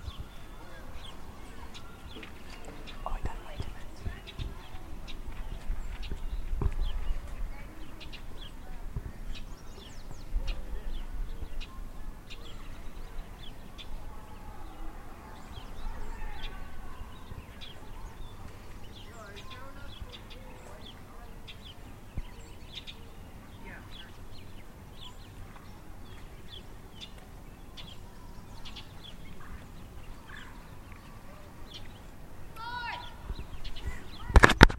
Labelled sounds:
Orchard Oriole (Icterus spurius)
- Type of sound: call